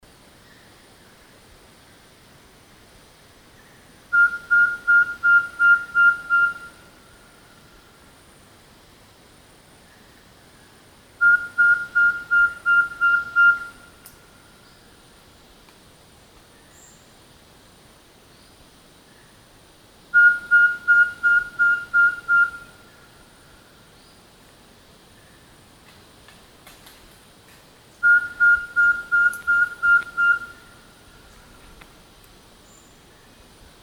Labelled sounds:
Central American Pygmy Owl (Glaucidium griseiceps)
- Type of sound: song
- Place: Cerro Pirre, northwestern slope middle camp, Darien, Panama
- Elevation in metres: 600
- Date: 2015-03-15 11:00